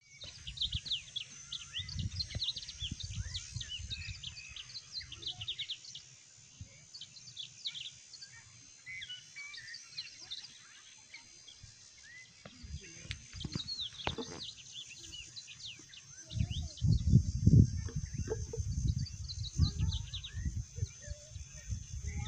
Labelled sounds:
Reichenow's Seedeater (Crithagra reichenowi)
- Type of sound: song
- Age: adult
- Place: Mandegee farm, oloitoktok, Kenya
- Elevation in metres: 1500
- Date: 2020-11-11 10:53
- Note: bird on top of an albizia tree